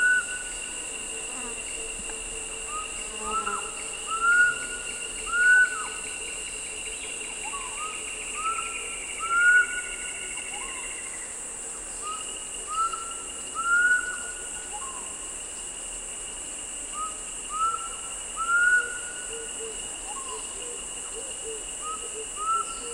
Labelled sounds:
Black Cuckoo (Cuculus clamosus)
- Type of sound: song